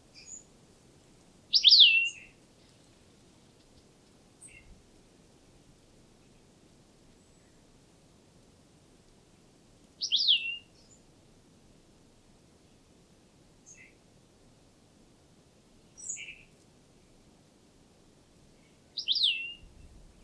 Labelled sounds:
Cuban Vireo (Vireo gundlachii)
- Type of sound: song